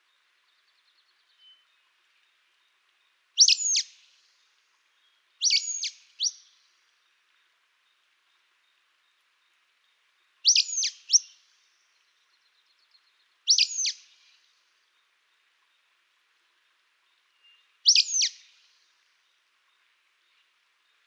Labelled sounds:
Sulphur-bellied Flycatcher (Myiodynastes luteiventris)